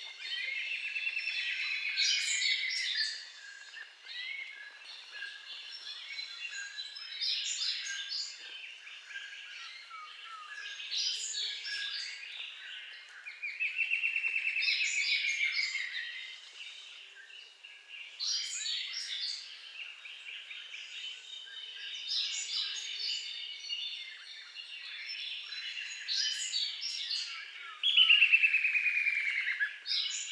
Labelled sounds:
Ivory-billed Woodcreeper (Xiphorhynchus flavigaster)
- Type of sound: song